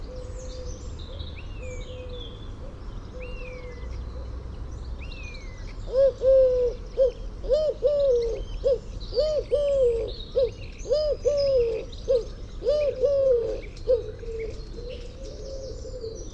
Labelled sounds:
Eurasian Collared Dove (Streptopelia decaocto)
- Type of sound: song
- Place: Ireland (near Cobh), Cork, County Cork, Ireland
- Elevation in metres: 30
- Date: 2021-03-20 12:00